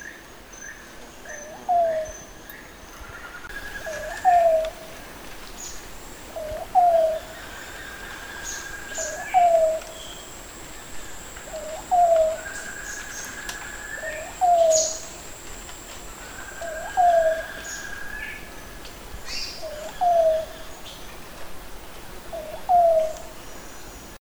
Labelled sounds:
Purplish-backed Quail-Dove (Zentrygon lawrencii)
- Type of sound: call